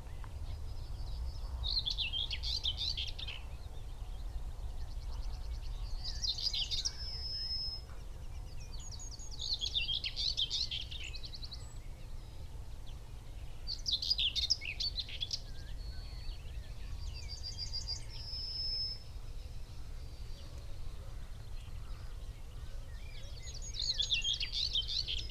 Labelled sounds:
Common Chiffchaff (Phylloscopus collybita)